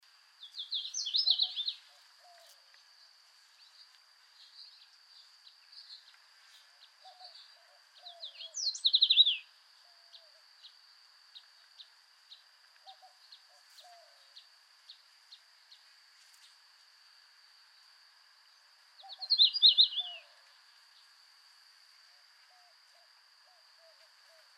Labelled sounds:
Mangrove Warbler (Setophaga petechia)
- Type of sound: call, song
- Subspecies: rhizophorae
- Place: Estero El Soldado, San Carlos, Guaymas, Sonora, Mexico
- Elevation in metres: 5
- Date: 2018-05-08 06:54
- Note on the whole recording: different from any recorded before; not seen; singing from down inside mangroves; song and calls (not necessarily from same bird?); individual no 9 recorded today